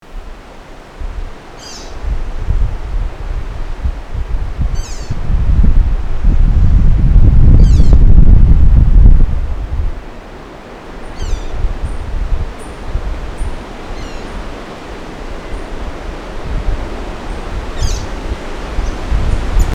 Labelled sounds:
Slaty Antwren (Myrmotherula schisticolor)
- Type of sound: call
- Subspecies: schisticolor
- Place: Puntarenas, Costa Rica
- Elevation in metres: 1500
- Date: 2014-07-27 09:00
- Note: Male and female together